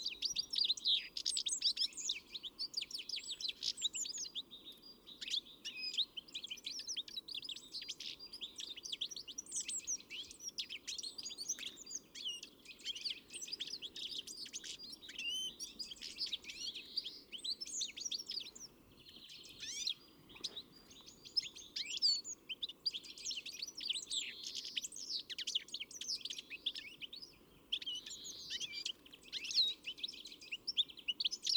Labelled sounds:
European Goldfinch (Carduelis carduelis)
- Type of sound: song